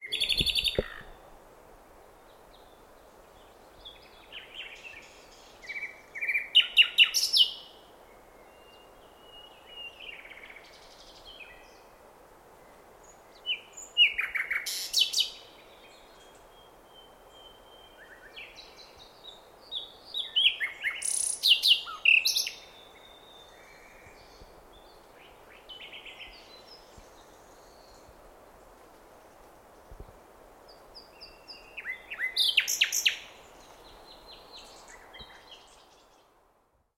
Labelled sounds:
Common Nightingale (Luscinia megarhynchos)
- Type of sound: song
- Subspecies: golzii
- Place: Ashen grove, Almaty province, Kazakhstan
- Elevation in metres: 700
- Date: 2017-06-28 07:00
- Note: Bird not seen; singing from dense riparian forest. Species very common and vocal in this area